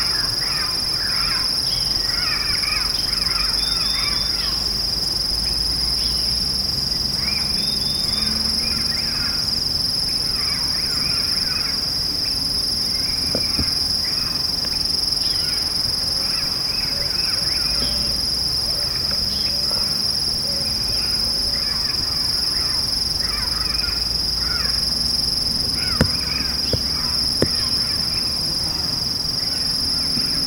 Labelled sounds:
Turquoise-fronted Amazon (Amazona aestiva)
- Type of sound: flight call